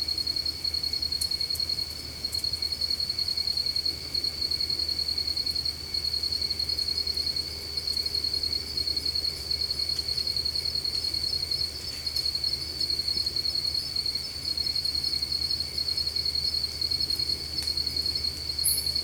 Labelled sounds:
Mottled Owl (Strix virgata)